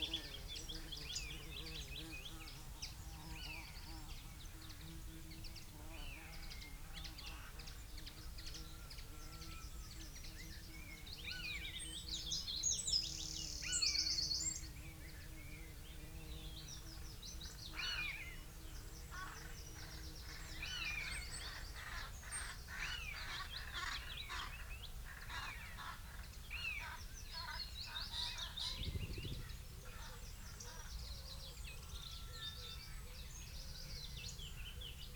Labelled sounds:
Common Buzzard (Buteo buteo)
- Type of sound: call, flight call
- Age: adult
- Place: Ryedale District, (near West Lutton), North Yorkshire, England, United Kingdom
- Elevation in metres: 100
- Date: 2020-04-11 06:40
- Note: Buzzard call ... pre-amped mics to LS 14 clipped to a bag ... not filtered ... background noise ... taken from extended recording ... buzzard being chased by crow